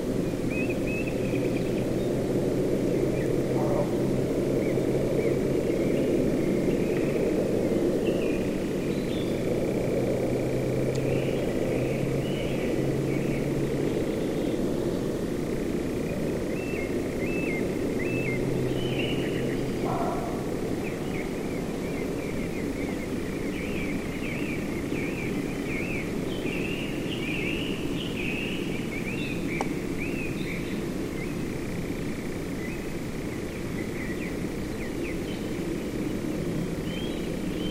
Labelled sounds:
Ural Owl (Strix uralensis)